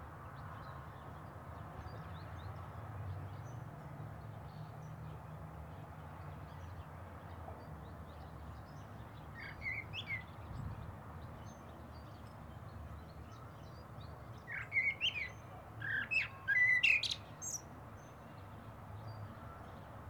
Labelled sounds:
Common Blackbird (Turdus merula)
- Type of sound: song